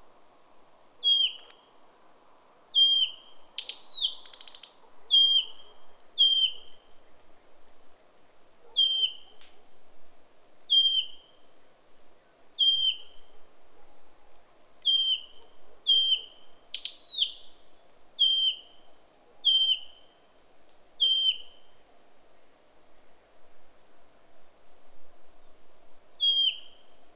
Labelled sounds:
Blyth's Reed Warbler (Acrocephalus dumetorum)